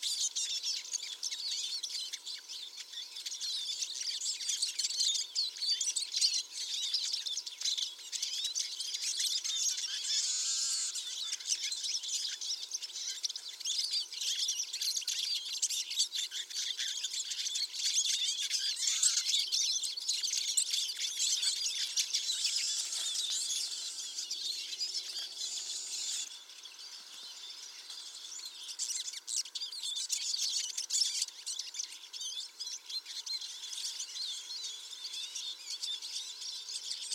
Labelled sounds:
Eurasian Siskin (Spinus spinus)
- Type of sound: subsong